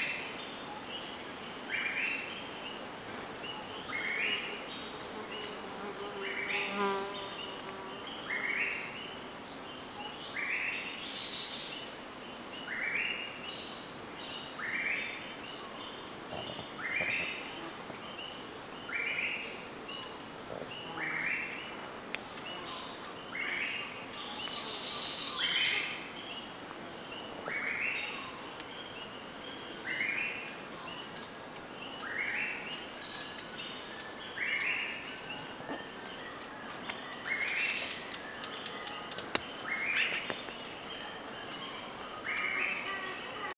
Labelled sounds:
Fülleborn's Boubou (Laniarius fuelleborni)
- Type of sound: call